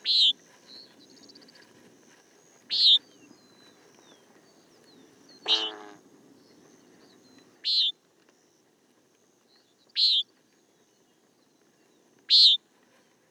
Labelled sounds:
Common Nighthawk (Chordeiles minor)
- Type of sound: call